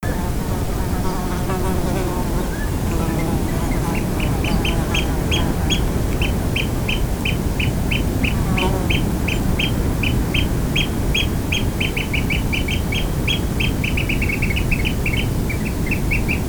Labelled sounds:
Eurasian Oystercatcher (Haematopus ostralegus)
- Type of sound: call
- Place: PN Ria Formosa, Lacém, Tavira, Faro, Portugal
- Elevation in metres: 0
- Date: 2018-11-02 15:23